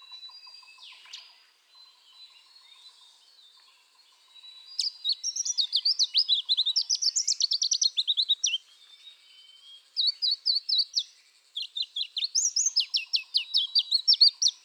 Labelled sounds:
Pallas's Leaf Warbler (Phylloscopus proregulus)
- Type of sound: subsong